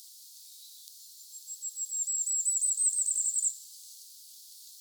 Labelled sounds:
Common Firecrest (Regulus ignicapilla)
- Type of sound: song
- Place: Fagersta Municipality, Västmanlands län, Sweden
- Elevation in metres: 130
- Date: 2020-06-14 14:50